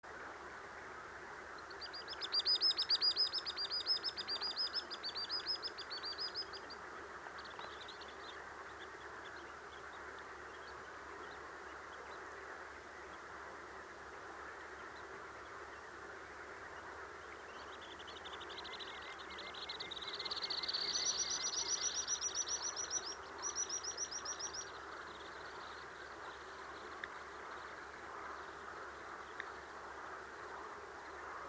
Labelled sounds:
Common Sandpiper (Actitis hypoleucos)
- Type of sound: call, song
- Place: Mariinsko-Posadskiy rayon, Chuvashia, Russian Federation
- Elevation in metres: 50
- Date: 2023-05-16 23:30